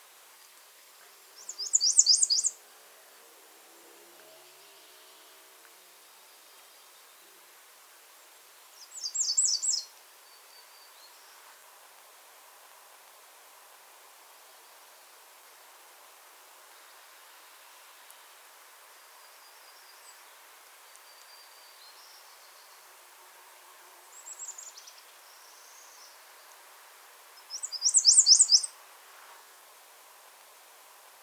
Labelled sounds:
American Redstart (Setophaga ruticilla)